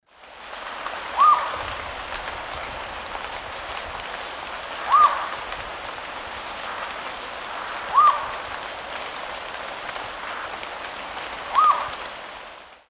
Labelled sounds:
Turquoise Jay (Cyanolyca turcosa)
- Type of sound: call
- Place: Napo: upper Cordillera de los Huacamayos, Ecuador
- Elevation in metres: 2300